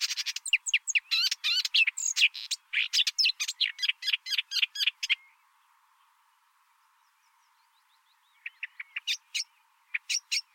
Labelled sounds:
Marsh Warbler (Acrocephalus palustris)
- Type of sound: song